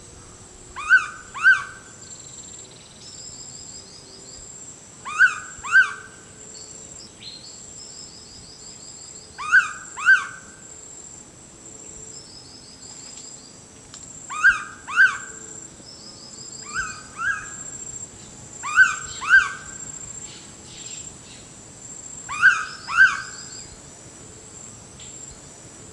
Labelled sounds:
Mangrove Pitta (Pitta megarhyncha)
- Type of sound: song
- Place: Peninsular Malaysia (near Kuala Selangor), Selangor, Malaysia
- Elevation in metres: 10
- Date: 1984-04-21 18:40
- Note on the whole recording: Two birds , one 3 m above ground on branch, inside mangroves along Selangor River